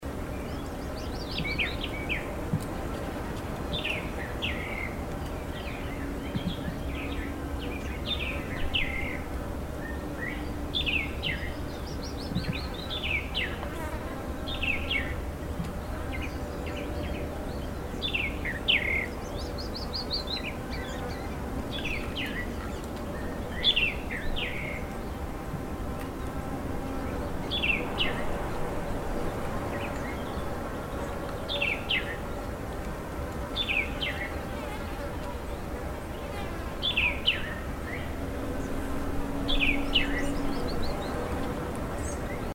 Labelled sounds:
Tropical Mockingbird (Mimus gilvus)
- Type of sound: song
- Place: Colombia Cabo de la Vela (Guajira), Colombia
- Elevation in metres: 0
- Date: 2005-10-30